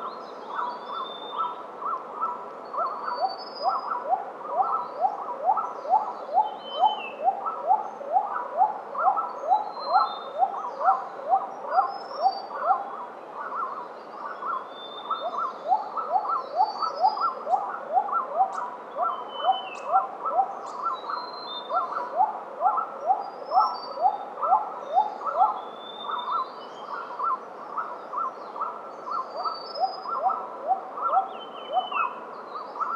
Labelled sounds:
Little Cuckoo-Dove (Macropygia ruficeps)
- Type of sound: song